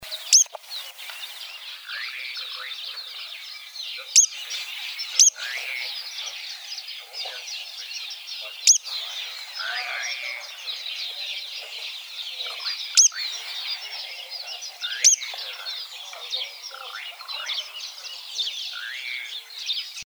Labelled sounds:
Grey-capped Social Weaver (Pseudonigrita arnaudi)
- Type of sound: Call
- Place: Serengeti National Park (Seronera), Mara, Tanzania
- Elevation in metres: 1550
- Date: 2011-11-18 06:20
- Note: Adult calling around nest. Habitat: dry grassland